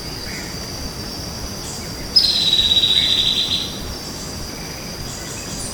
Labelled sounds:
Lesser Woodcreeper (Xiphorhynchus fuscus)
- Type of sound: call
- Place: PP Urugua-i, Misiones, Argentina
- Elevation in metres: 320
- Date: 2019-04-03 10:30